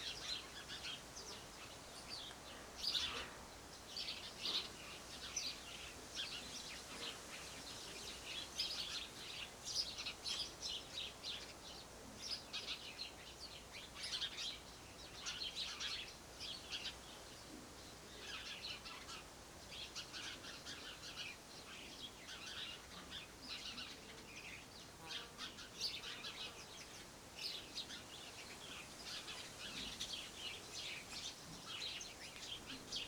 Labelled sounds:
House Sparrow (Passer domesticus)
- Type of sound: call